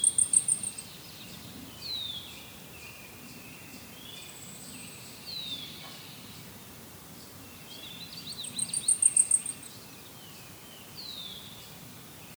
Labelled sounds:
Blackpoll Warbler (Setophaga striata)
- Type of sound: song